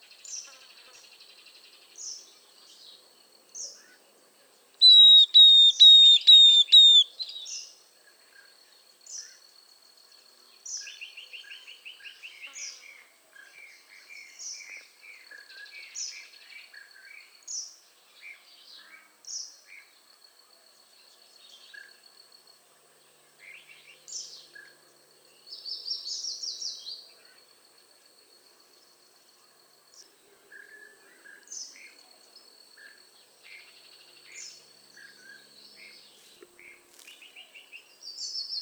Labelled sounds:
Northern Beardless Tyrannulet (Camptostoma imberbe)
- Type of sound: call